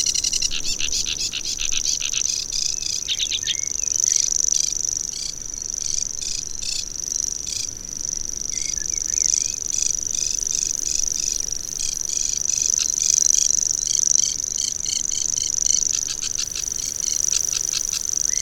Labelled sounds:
Sedge Warbler (Acrocephalus schoenobaenus)
- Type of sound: song